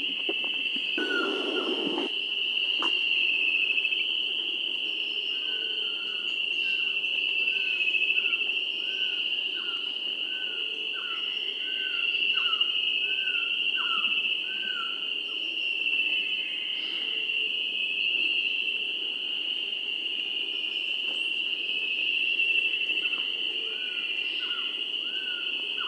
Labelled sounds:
White-tipped Quetzal (Pharomachrus fulgidus)
- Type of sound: song